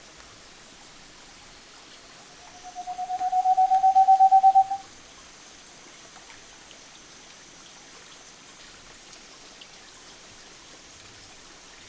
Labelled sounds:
Moustached Antpitta (Grallaria alleni)
- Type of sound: song